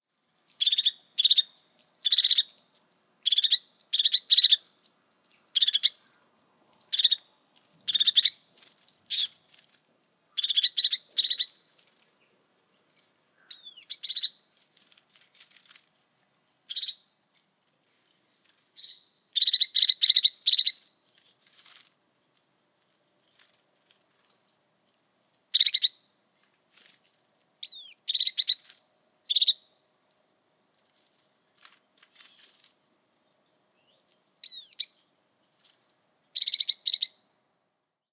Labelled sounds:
European Crested Tit (Lophophanes cristatus)
- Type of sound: call
- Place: Kåddis, Umeå, Västerbottens län, Sweden
- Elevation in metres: 60
- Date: 2022-08-01 09:00